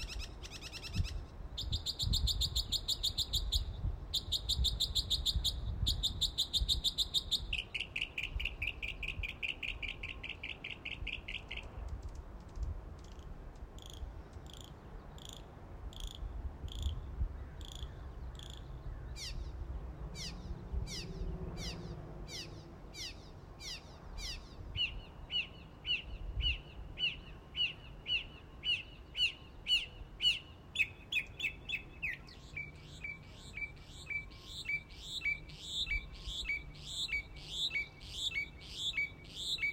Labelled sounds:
Northern Mockingbird (Mimus polyglottos)